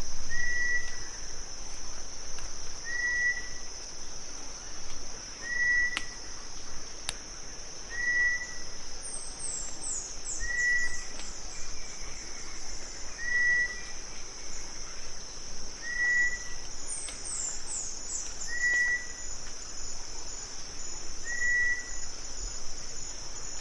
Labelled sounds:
Bartlett's Tinamou (Crypturellus bartletti)
- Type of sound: song